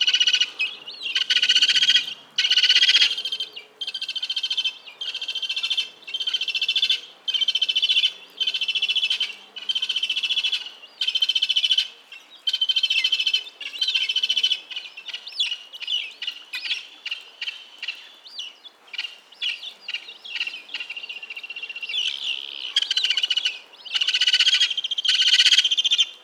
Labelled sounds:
Vulturine Guineafowl (Acryllium vulturinum)